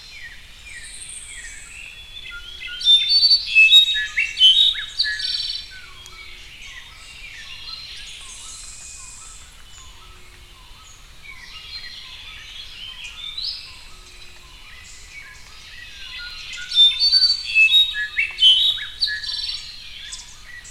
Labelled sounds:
Slate-colored Solitaire (Myadestes unicolor)
- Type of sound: song